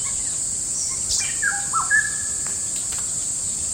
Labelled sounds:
Black-hooded Oriole (Oriolus xanthornus)
- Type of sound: song
- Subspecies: maderaspatanus
- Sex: male
- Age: adult
- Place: Pench NP, Seoni, Madhya Pradesh, India
- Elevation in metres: 460
- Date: 2011-05-28 06:30